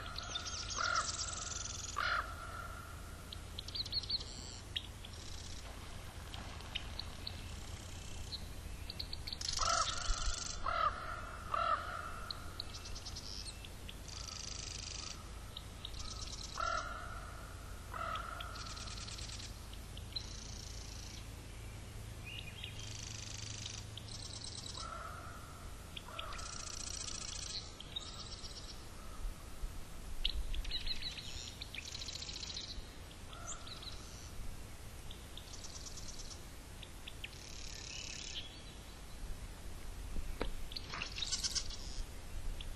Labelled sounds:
Marsh Wren (Cistothorus palustris)
- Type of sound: song